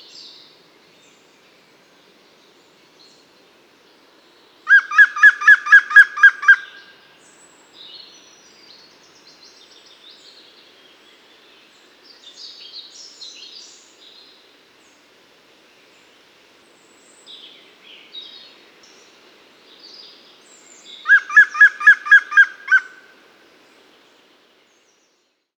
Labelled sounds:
European Green Woodpecker (Picus viridis)
- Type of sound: song